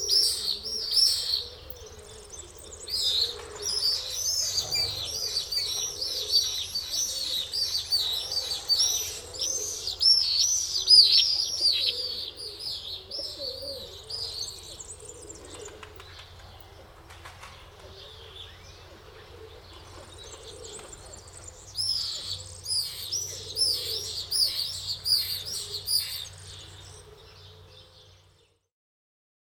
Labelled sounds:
Pallid Swift (Apus pallidus)